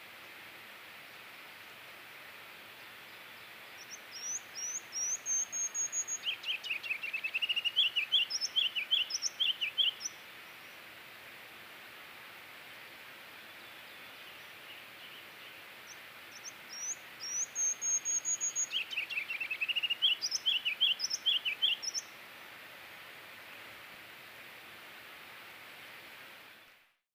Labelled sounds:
Ruby-crowned Kinglet (Corthylio calendula)
- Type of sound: song